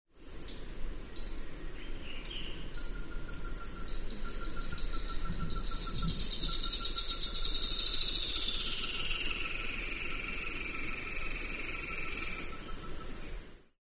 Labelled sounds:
Blue Malkoha (Ceuthmochares aereus)